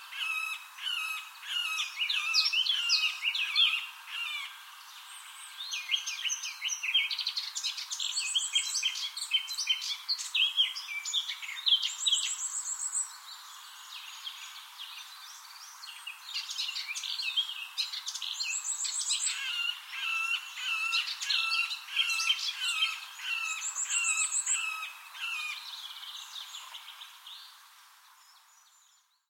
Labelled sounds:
Middle Spotted Woodpecker (Dendrocoptes medius)
- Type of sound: song